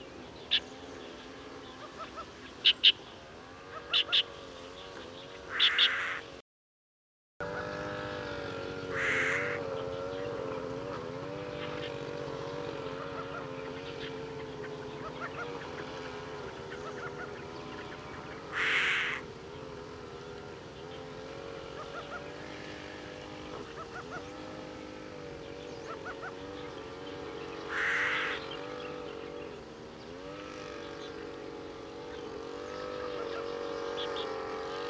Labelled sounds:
Eurasian Hoopoe (Upupa epops)
- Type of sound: call